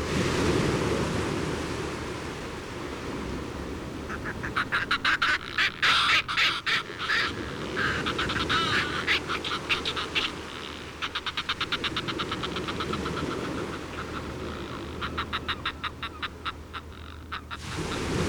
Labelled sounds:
Northern Fulmar (Fulmarus glacialis)
- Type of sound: call